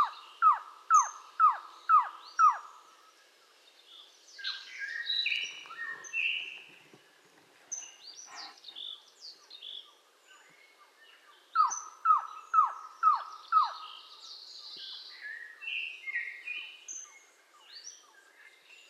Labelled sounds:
Mountain Trogon (Trogon mexicanus)
- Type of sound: song